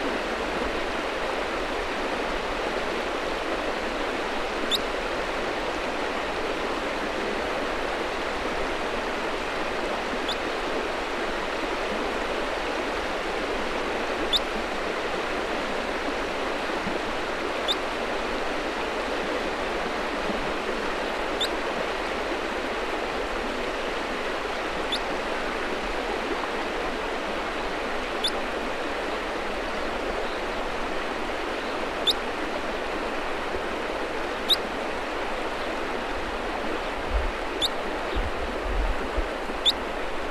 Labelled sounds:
Double-banded Plover (Charadrius bicinctus)
- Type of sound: alarm call